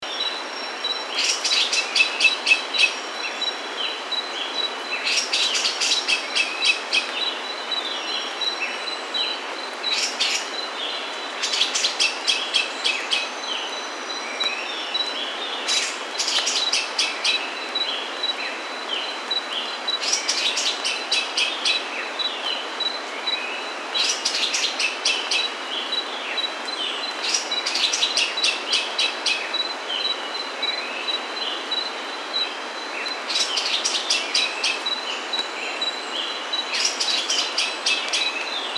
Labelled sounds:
Javan Bulbul (Ixos virescens)
- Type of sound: call
- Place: Gunung Halimun National Park, Java, Indonesia
- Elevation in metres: 1000
- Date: 2012-11-03 09:10
- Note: Same bird as on XC141820